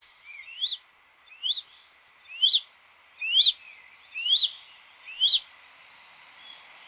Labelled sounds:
Western Bonelli's Warbler (Phylloscopus bonelli)
- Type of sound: call
- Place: Forest de Cedres, Morocco
- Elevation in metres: 2000
- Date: 2012-04-27 06:00